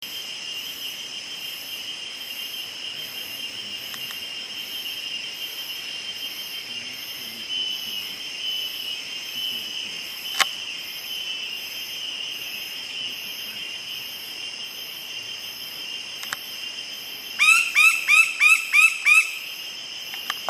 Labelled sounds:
Helmeted Woodpecker (Celeus galeatus)
- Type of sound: song
- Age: adult
- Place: Foz do Iguaçu, Foz do Iguaçu, Paraná, Brazil
- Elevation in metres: 180
- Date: 2011-12-11 10:10